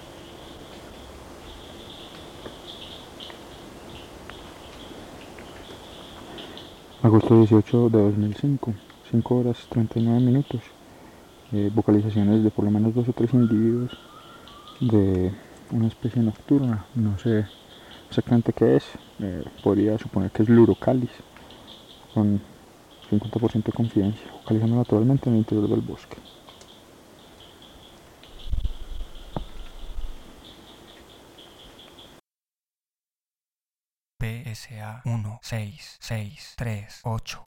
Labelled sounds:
Rufous-bellied Nighthawk (Lurocalis rufiventris)
- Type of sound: song